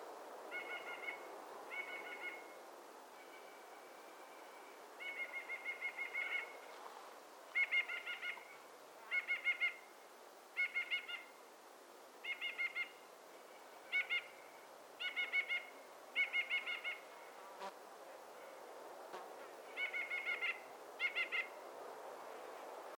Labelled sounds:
White-breasted Nuthatch (Sitta carolinensis)
- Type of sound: call